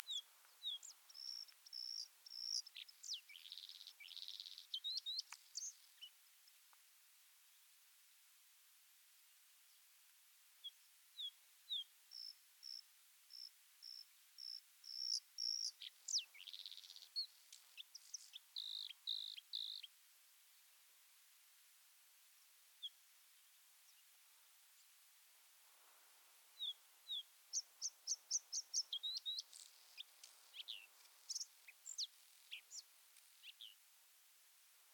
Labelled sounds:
Bluethroat (Luscinia svecica)
- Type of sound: song
- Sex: male
- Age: adult
- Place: Noyelles-sur-Mer, Somme, Hauts-de-France, France
- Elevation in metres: 10
- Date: 2020-04-03 14:18